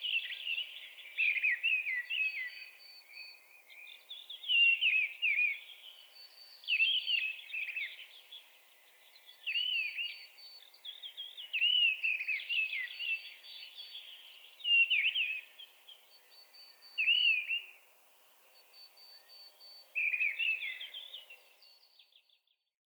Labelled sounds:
Mistle Thrush (Turdus viscivorus)
- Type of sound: song